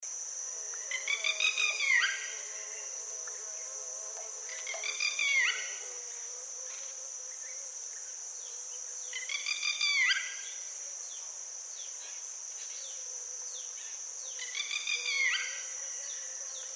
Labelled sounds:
Red-wattled Lapwing (Vanellus indicus)
- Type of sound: call
- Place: Mae Ping, Thailand
- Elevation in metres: 440
- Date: 2015-02-25 16:00